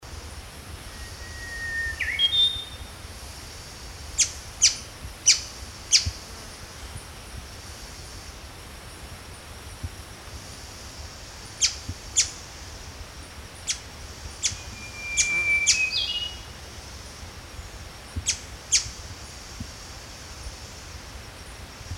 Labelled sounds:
Shade Bush Warbler (Horornis parens)
- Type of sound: song
- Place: Baranaigasi Ridge, Makira, Solomon Islands
- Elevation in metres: 700
- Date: 2006-12-04 10:00
- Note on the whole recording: Tape ref. B 422-430, 431-440